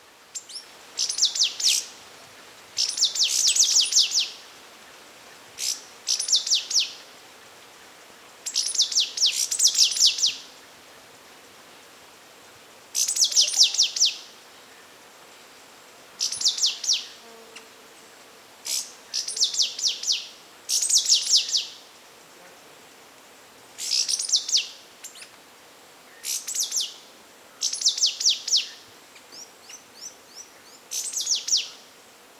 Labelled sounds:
Black-faced Grosbeak (Caryothraustes poliogaster)
- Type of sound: alarm call, call
- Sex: female, male
- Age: adult
- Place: Cureña, Sarapiqui, Heredia Province, Costa Rica
- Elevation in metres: 280
- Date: 2024-02-06 07:30